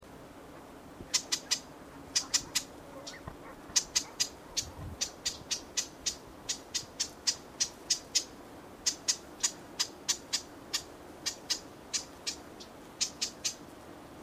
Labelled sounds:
Marsh Wren (Cistothorus palustris)
- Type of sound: call
- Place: Columbia-Shuswap B (near Revelstoke), Columbia-Shuswap, British Columbia, Canada
- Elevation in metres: 440
- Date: 2013-09-05 07:00
- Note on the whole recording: HY bird